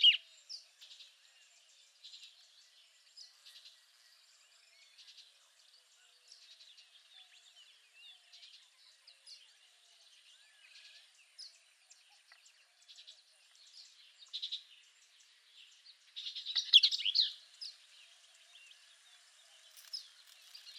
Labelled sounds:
Bell's Vireo (Vireo bellii)
- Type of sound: song